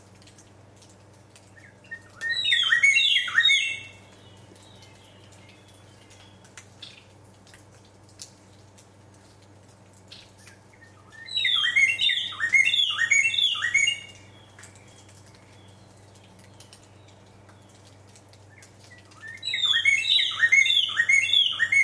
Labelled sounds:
White-browed Robin-Chat (Cossypha heuglini)
- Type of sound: Duet, song
- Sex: male
- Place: Bujumbura, Buterere, Bujumbura Mairie, Burundi
- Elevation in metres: 800
- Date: 2013-04-16 05:30